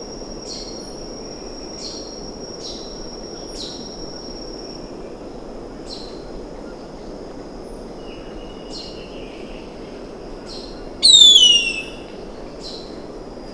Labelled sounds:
White-browed Hawk (Leucopternis kuhli)
- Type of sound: song